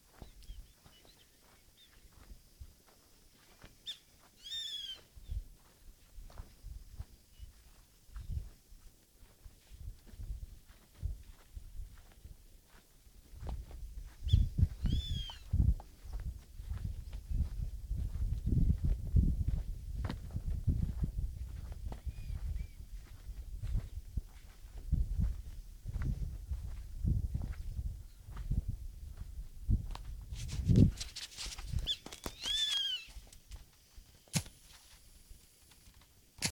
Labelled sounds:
White-eyed Buzzard (Butastur teesa)
- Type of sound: flight call